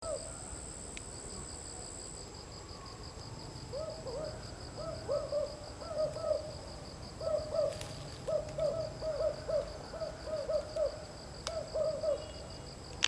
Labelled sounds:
Timor Boobook (Ninox fusca)
- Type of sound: song
- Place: camplong Timor, Indonesia
- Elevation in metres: 110
- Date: 2015-09-30 19:00